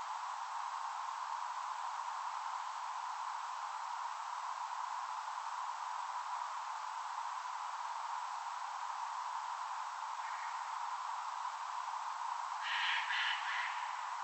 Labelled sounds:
Eurasian Jay (Garrulus glandarius)
- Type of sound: call